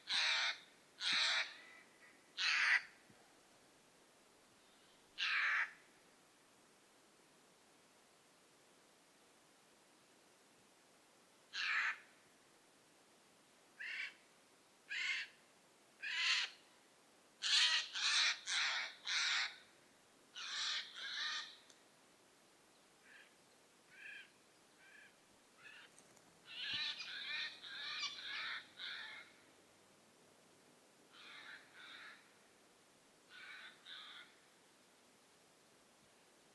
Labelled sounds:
Eurasian Jay (Garrulus glandarius)
- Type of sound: call
- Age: adult
- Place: Gmina Łabowa (near Łomnica-Zdrój), nowosądecki, Małopolskie, Poland
- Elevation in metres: 850
- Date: 2022-05-01 12:30